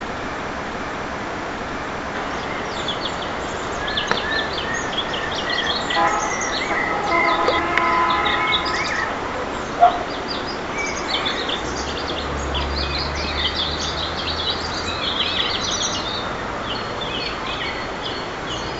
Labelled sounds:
Large Hawk-Cuckoo (Hierococcyx sparverioides)
- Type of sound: song
- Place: Sapa, Vietnam
- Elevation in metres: 1600
- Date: 2009-04-06 14:00